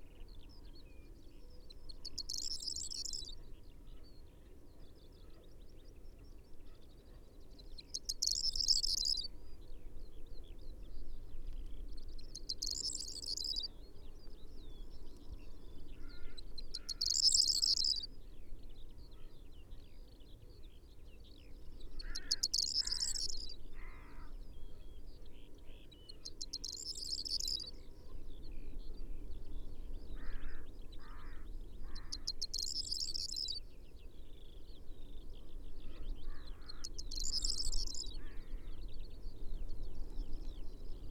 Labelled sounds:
Corn Bunting (Emberiza calandra)
- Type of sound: song